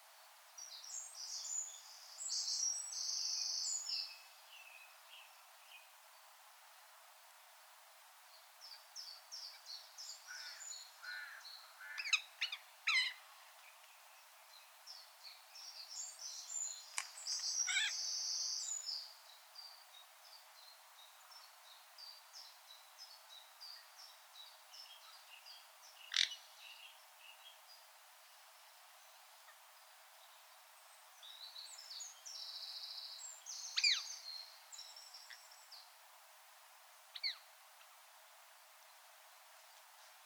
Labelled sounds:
Rose-ringed Parakeet (Psittacula krameri)